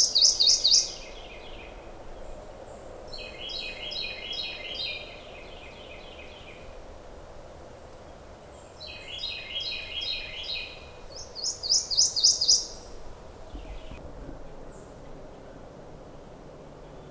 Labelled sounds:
Prothonotary Warbler (Protonotaria citrea)
- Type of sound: song